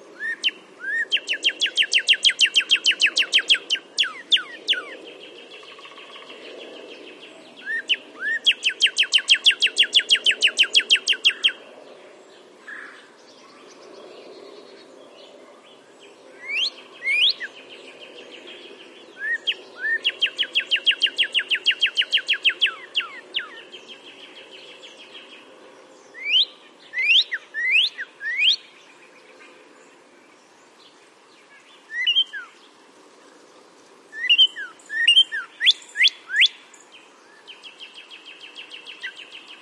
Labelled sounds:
Northern Cardinal (Cardinalis cardinalis)
- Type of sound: song